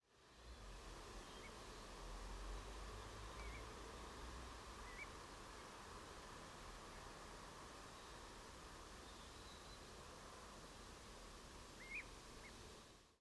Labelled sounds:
Common Ringed Plover (Charadrius hiaticula)
- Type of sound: nocturnal flight call
- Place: Norwich, Norfolk, England, United Kingdom
- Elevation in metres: 10
- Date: 2021-09-03 03:00